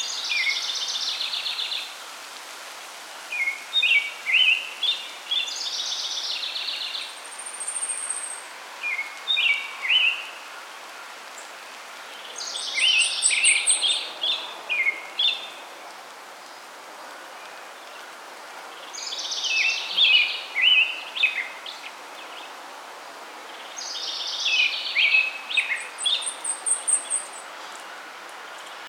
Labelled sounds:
Blackpoll Warbler (Setophaga striata)
- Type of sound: song